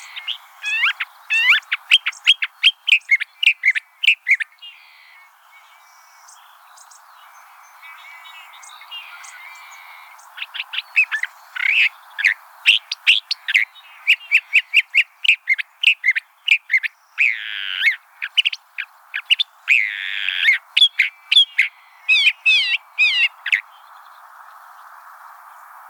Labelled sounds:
California Thrasher (Toxostoma redivivum)
- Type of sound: song